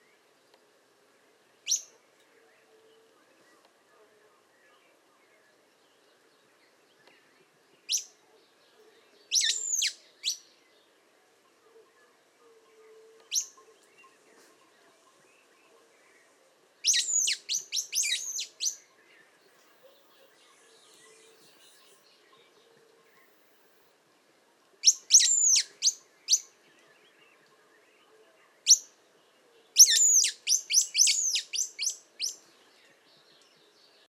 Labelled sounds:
Sulphur-bellied Flycatcher (Myiodynastes luteiventris)
- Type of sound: call